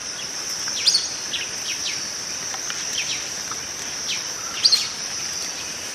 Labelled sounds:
Lesser Whistling Duck (Dendrocygna javanica)
- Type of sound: call
- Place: Ghodaghodi Lake Area, Kailali, Far-Western Region, Nepal
- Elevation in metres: 120
- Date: 2015-06-22 07:00